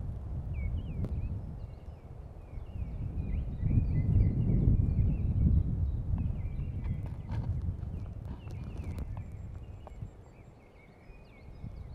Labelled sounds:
Mistle Thrush (Turdus viscivorus)
- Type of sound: song
- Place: Myslivka, Dolyns'kyi district, Ivano-Frankivsk Oblast, Ukraine
- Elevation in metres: 1300
- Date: 2023-04-29 14:00